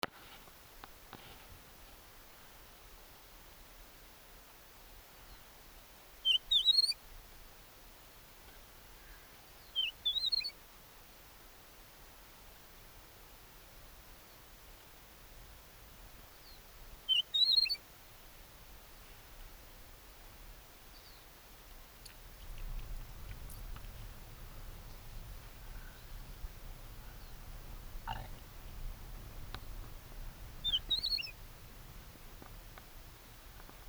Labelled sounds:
Large-billed Lark (Galerida magnirostris)
- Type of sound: call
- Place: Klipheuwek, Moorreesburg area, Western Cape, South Africa
- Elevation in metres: 90
- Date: 2018-03-10 09:00